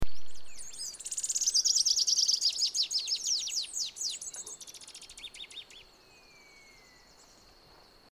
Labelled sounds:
Yellow-headed Brushfinch (Atlapetes flaviceps)
- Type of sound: song
- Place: Libano, Colombia
- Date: 2010-04-12